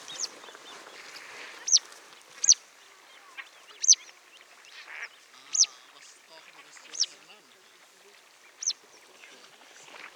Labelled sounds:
Citrine Wagtail (Motacilla citreola)
- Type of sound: flight call
- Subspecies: citreola
- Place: Altanteel, Zereg, Khovd, Mongolia
- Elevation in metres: 1100
- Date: 2022-10-02 09:30